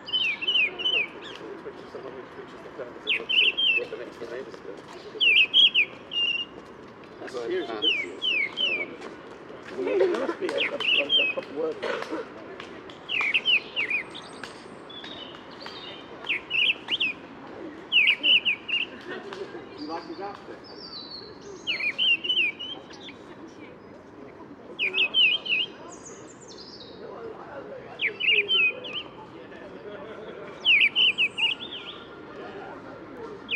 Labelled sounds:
Mistle Thrush (Turdus viscivorus)
- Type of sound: song